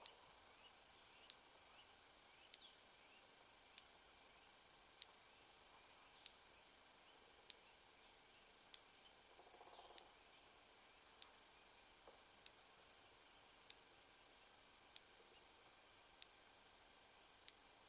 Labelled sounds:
Great Spotted Woodpecker (Dendrocopos major)